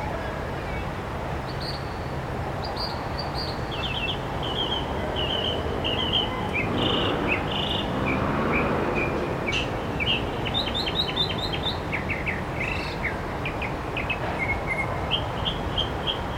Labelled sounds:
Northern Mockingbird (Mimus polyglottos)
- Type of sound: song